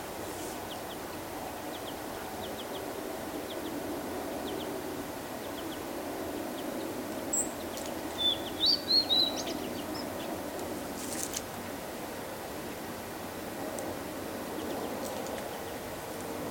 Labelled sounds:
Red Fox Sparrow (Passerella iliaca)
- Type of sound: song